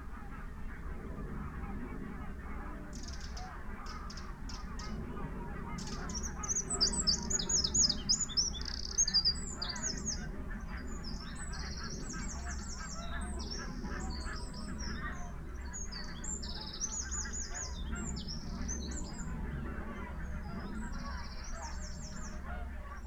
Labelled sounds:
Barnacle Goose (Branta leucopsis)